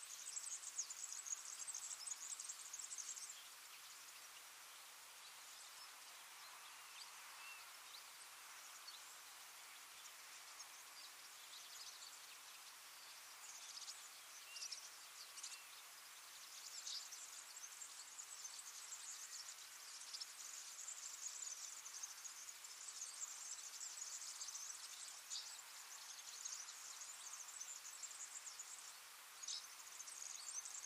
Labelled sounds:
European Serin (Serinus serinus)